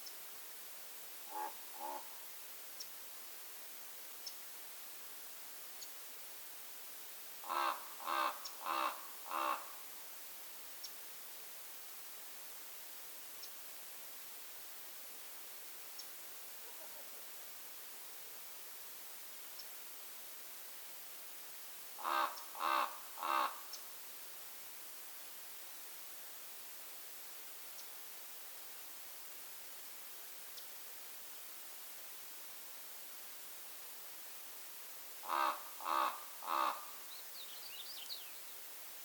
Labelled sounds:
Northern Raven (Corvus corax)
- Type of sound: call
- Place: Todos Santos Cuchumatán, Huehuetenango, Guatemala
- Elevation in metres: 3700
- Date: 2015-01-20 08:00